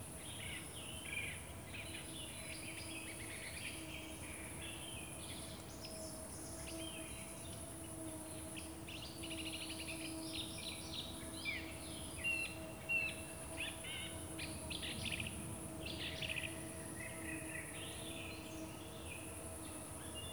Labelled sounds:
Song Thrush (Turdus philomelos)